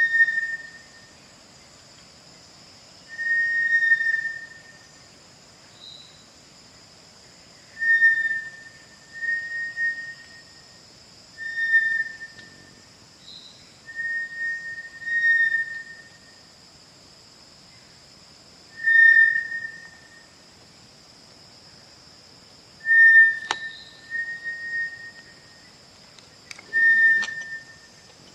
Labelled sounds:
Cinereous Tinamou (Crypturellus cinereus)